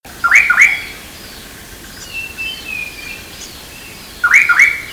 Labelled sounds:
Fülleborn's Boubou (Laniarius fuelleborni)
- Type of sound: call
- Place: Chervemba-area_unspecified_meters, Ndundulu Forest, Udzungwa Mts, Tanzania
- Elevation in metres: 2130
- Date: 1991-09-06 06:58
- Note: Also one of the most typical calls - when these calls aren't calls but songs I have not yet figured out